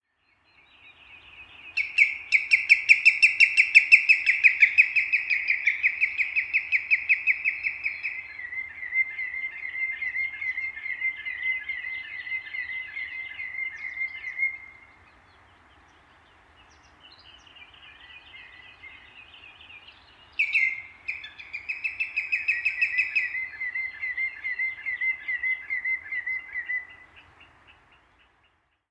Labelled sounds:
Common Greenshank (Tringa nebularia)
- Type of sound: call, song
- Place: Väster-Stormyran, Lycksele, Västerbottens, Sweden
- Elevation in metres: 460
- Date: 2020-05-26 06:00